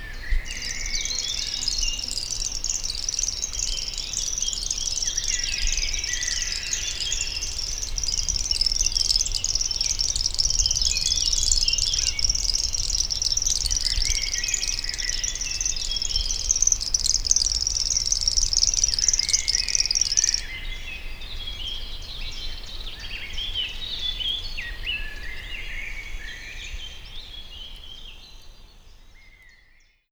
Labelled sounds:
Common Grasshopper Warbler (Locustella naevia)
- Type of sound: song